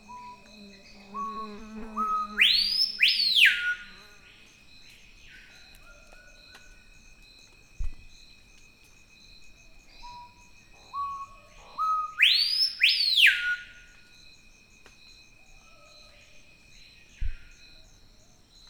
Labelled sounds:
Screaming Piha (Lipaugus vociferans)
- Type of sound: song